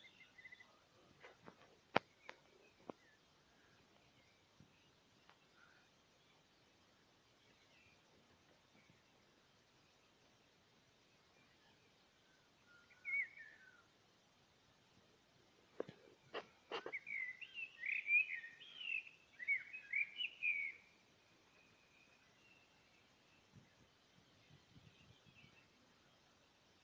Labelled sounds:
Common Blackbird (Turdus merula)
- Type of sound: song